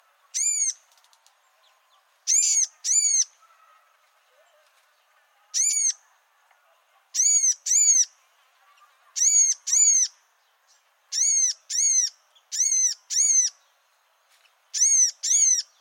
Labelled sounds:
Humblot's Sunbird (Cinnyris humbloti)
- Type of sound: call
- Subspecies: humbloti
- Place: Moroni, Ngazidja, Comoros
- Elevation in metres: 40
- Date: 2017-10-09 16:00